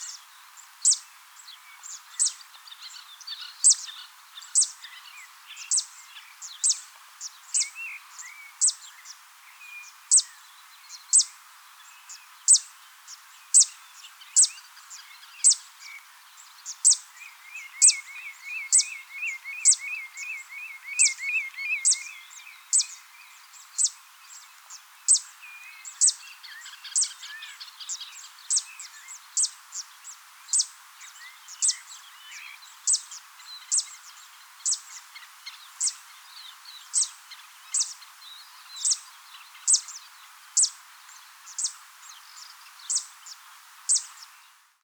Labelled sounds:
Zitting Cisticola (Cisticola juncidis)
- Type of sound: flight call